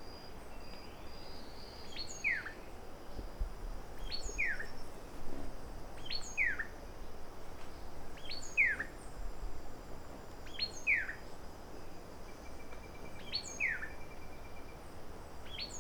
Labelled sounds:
Grey-breasted Wood Wren (Henicorhina leucophrys)
- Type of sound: song